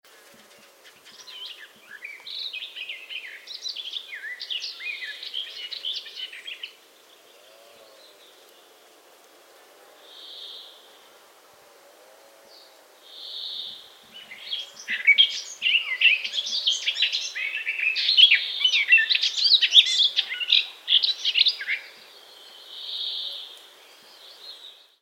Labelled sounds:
Garden Warbler (Sylvia borin)
- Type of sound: song
- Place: Lierne, Trøndelag, Norway
- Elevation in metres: 360
- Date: 2020-06-19 14:05